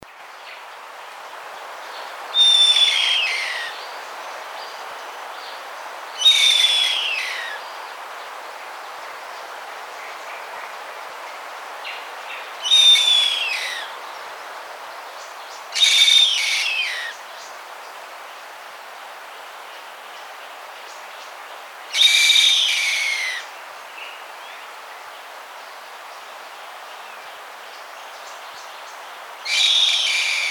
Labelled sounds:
Black Sparrowhawk (Accipiter melanoleucus)
- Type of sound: call
- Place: Spring Valley, Nairobi, Kenya
- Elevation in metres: 1700
- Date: 1998-09-30 07:20
- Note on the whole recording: Bird not seen during recording, and only briefly when I flushed it by coming nearer. I just arrived overnight from Europe and impression was of a "small, juvenile accipiter with floppy (broad-winged) flight, heavily spotted black and dark barring to the sides." Back then , I though about a juvenile Little SParrowhawk, but no sounds of that species seem to match. James Bradley has suggested Black Sparrowhawk, which is much larger. But the calls of that species match this recording much better in structure, though the call here is much more throaty. James pointed out the recording from S Africa in XC436590, and that one comes closer. ID therefore still somewhat tentative